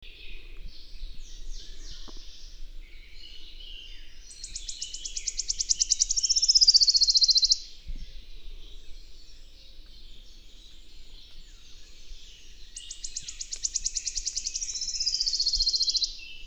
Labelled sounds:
Wood Warbler (Phylloscopus sibilatrix)
- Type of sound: song
- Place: Gmina Białowieża, Hajnówka County, Podlaskie Voivodeship, Poland
- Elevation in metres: 160
- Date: 2007-06-07 17:30